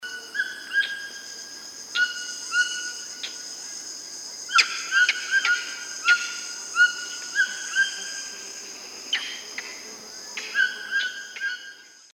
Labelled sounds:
Striated Heron (Butorides striata)
- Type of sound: call
- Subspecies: striata
- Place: Anavilhanas Archipelago, Brazil
- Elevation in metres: 91
- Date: 2002-09-26 02:01